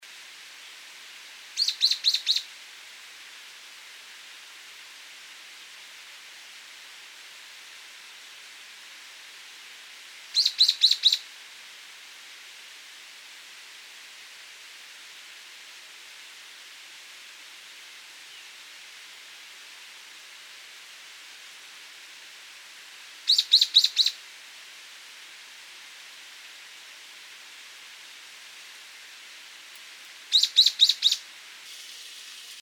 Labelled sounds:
Black-billed Scythebill (Campylorhamphus falcularius)
- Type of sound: call
- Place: Itatiaia National Park. Agulhas Negras road, Brazil
- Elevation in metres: 2100
- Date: 2008-11-14 10:55